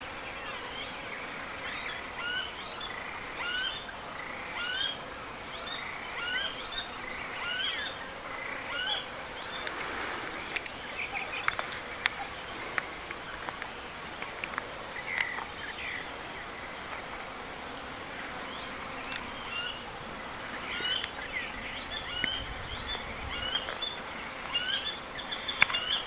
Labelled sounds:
Blackish Rail (Pardirallus nigricans)
- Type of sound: call
- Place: Bachaquero, Venezuela
- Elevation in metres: 10
- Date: 2011-03-14